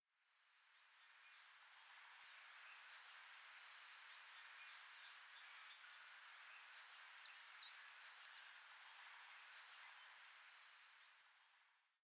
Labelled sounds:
Yellow-browed Warbler (Phylloscopus inornatus)
- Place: Zwaag, Hoorn, Noord-Holland, Netherlands
- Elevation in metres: 0
- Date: 2015-04-17 10:32